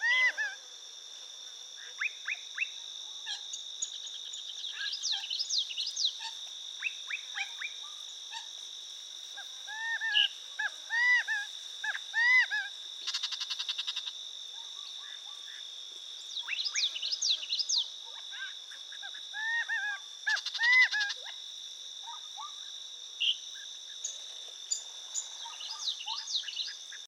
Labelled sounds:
Common Yellowthroat (Geothlypis trichas)
- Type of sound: song